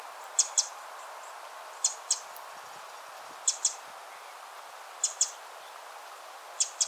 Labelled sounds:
Pacific Wren (Troglodytes pacificus)
- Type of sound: call
- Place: Fishing Access #3, Putah Creek, Yolo County, California, United States
- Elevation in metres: 50
- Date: 2021-02-04 11:30